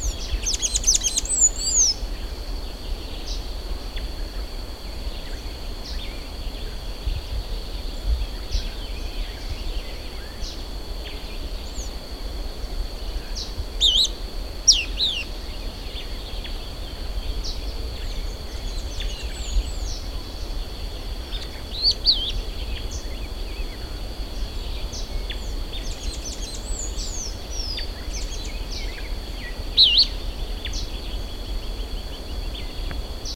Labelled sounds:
Greenish Elaenia (Myiopagis viridicata)
- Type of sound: call